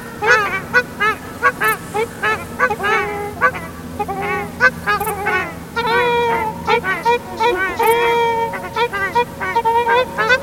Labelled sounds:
Ruddy Shelduck (Tadorna ferruginea)